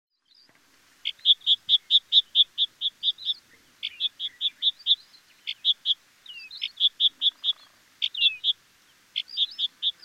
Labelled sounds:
Rosy-throated Longclaw (Macronyx ameliae)
- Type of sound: call
- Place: Minyanya plain, North-western province, Zambia
- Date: 2019-09-25 06:00
- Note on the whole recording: Ground song. ID certainty 70%